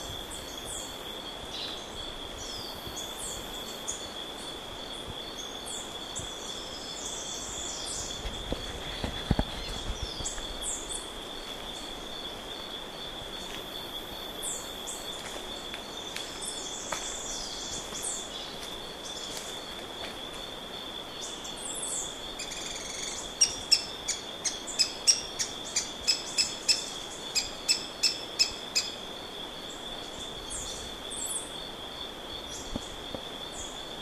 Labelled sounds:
Plumbeous-crowned Tyrannulet (Phyllomyias plumbeiceps)
- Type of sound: call